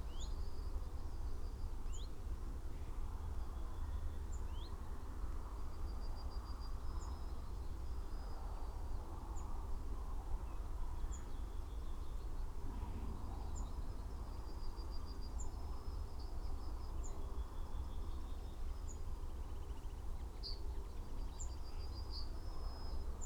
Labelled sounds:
Common Chiffchaff (Phylloscopus collybita)